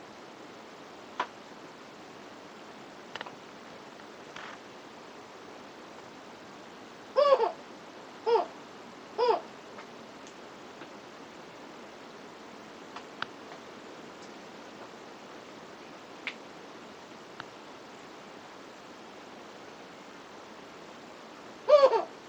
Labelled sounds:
Jocotoco Antpitta (Grallaria ridgelyi)
- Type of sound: song